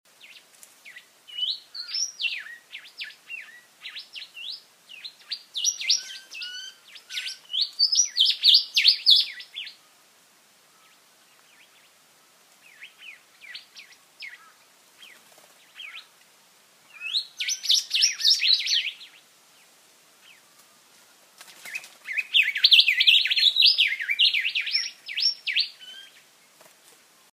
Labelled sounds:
Rufous Whistler (Pachycephala rufiventris)
- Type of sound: song
- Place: Broome Bird Observatory, Western Australia, Australia
- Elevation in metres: 20
- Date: 2015-04-22 12:27
- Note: Group of 5-6 Rufous Whistlers calling continuously in a tree. It appeared to be both males and females calling. Singing Honeyeater calls at 0:06